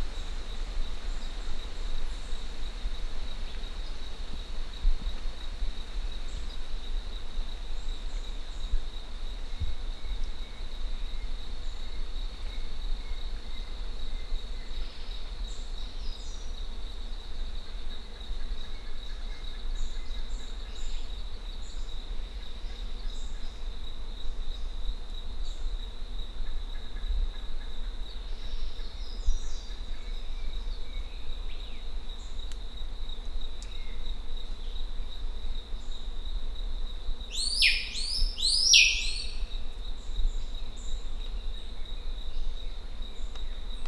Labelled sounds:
Cinnamon-vented Piha (Lipaugus lanioides)
- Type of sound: song